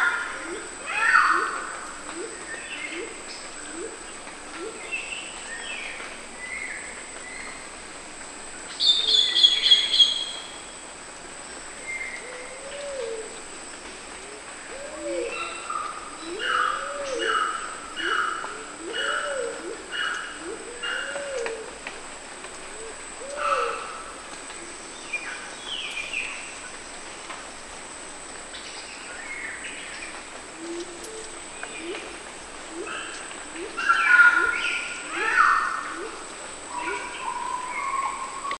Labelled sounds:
Orange-footed Scrubfowl (Megapodius reinwardt)
- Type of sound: song